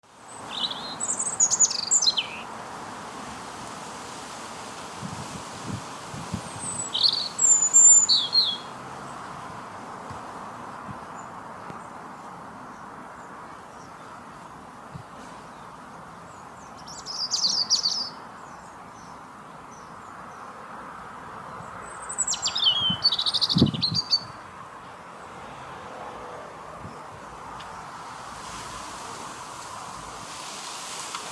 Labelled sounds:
European Robin (Erithacus rubecula)
- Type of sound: song
- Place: Great Britain (near Wembley), Greater London, England, United Kingdom
- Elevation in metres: 60
- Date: 2021-04-01 17:30